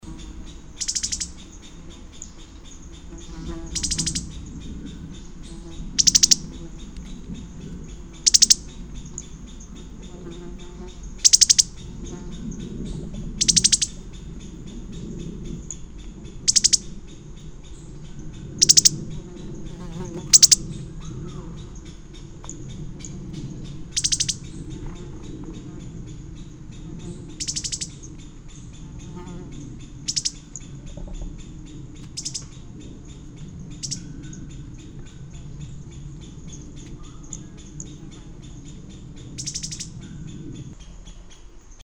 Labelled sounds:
Squamate Antbird (Myrmoderus squamosus)
- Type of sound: call
- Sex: male
- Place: Serra do Mar State Park. Santa Virgínia, Brazil
- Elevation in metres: 900
- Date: 2001-08-27 09:10